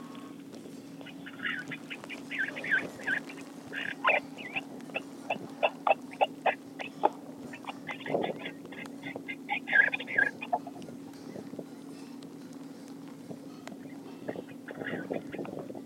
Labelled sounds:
Chat Flycatcher (Melaenornis infuscatus)
- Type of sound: song
- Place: Keimoes, Benede Oranje, Northern Cape, South Africa
- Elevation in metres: 700
- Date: 2015-11-12 09:00